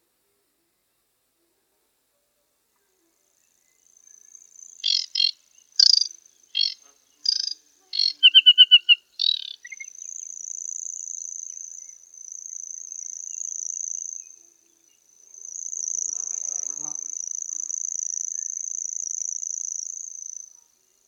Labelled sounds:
Aquatic Warbler (Acrocephalus paludicola)
- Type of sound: song